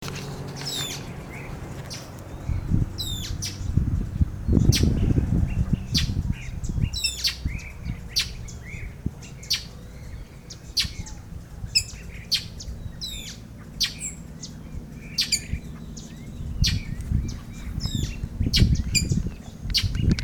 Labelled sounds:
Rose-breasted Grosbeak (Pheucticus ludovicianus)
- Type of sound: alarm call, call
- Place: Laguna Villa Royal, Caserío La Paz, Honduras
- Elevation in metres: 1000
- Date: 2016-10-31 07:00
- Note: There were a Feruginous-pygmy Owl in one tree , too many birds singing or calling at same time , chasing the Owl